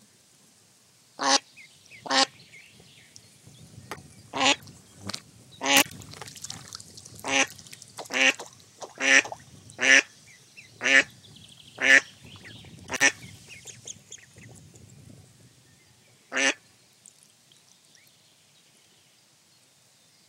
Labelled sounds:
Mallard (Anas platyrhynchos)